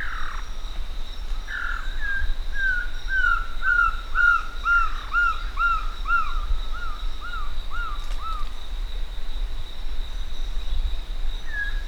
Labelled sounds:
Black-throated Trogon (Trogon rufus)